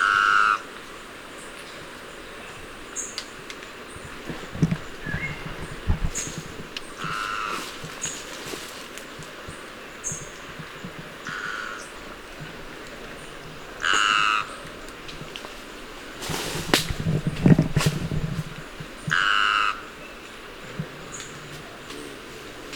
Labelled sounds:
Southern Bentbill (Oncostoma olivaceum)
- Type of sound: song